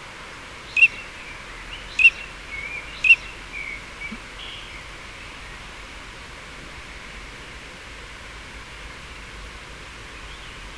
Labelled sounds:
Eurasian Teal (Anas crecca)
- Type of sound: song